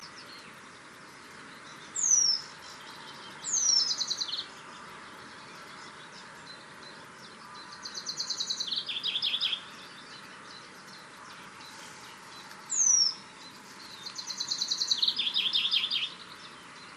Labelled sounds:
Eurasian Penduline Tit (Remiz pendulinus)
- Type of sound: song
- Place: Dordrecht, Dordrecht, Zuid-Holland, Netherlands
- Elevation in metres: 0
- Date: 2016-05-26 09:30
- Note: Singing male while building nest